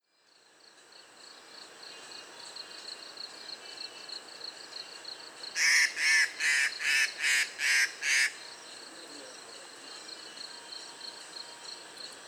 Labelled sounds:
White-bellied Treepie (Dendrocitta leucogastra)
- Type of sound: call
- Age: adult
- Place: Silent Valley National Park (near Palakkad), Palakkad, Kerala, India
- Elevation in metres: 800
- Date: 2021-07-23 08:00